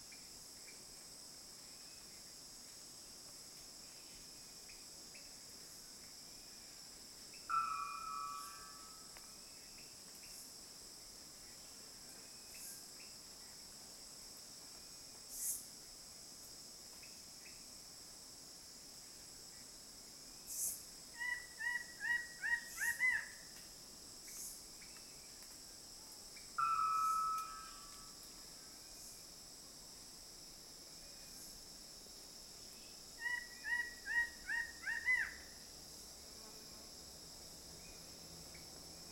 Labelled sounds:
Mouse-colored Antshrike (Thamnophilus murinus)
- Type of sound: song